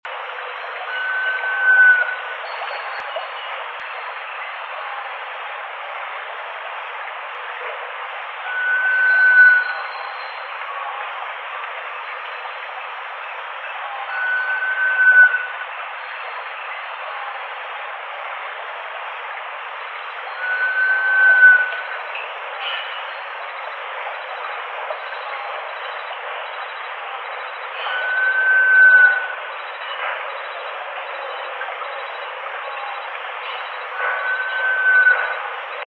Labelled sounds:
Sunbittern (Eurypyga helias)
- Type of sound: song
- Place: Explorer's Inn, Tambopata, Peru
- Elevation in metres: 100
- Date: 2007-02-24 05:00